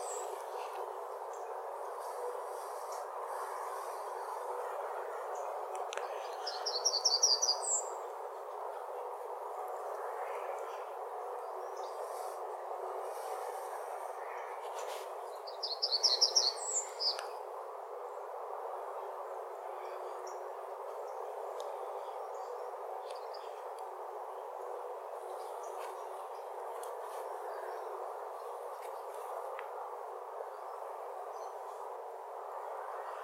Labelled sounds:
Yellowhammer (Emberiza citrinella)